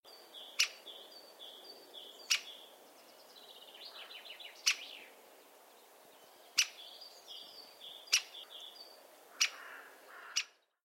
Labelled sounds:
Great Spotted Woodpecker (Dendrocopos major)
- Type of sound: call
- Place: Radelfingen, Aarberg, Bern, Switzerland
- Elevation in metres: 480
- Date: 2018-03-23 13:00